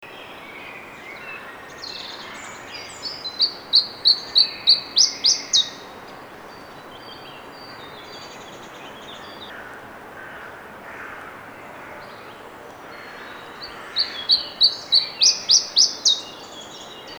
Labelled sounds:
Iberian Chiffchaff (Phylloscopus ibericus)
- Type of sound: song
- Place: Amsterdam, Amsterdam, Noord-Holland, Netherlands
- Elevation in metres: 0
- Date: 2015-05-18 14:15
- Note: Eastern side of Sloterplas